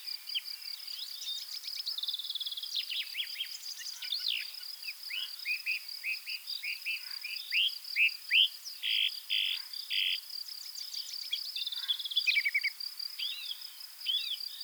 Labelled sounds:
Song Thrush (Turdus philomelos)
- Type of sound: song